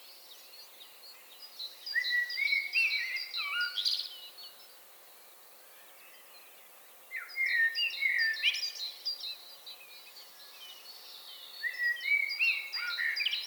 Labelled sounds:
Common Blackbird (Turdus merula)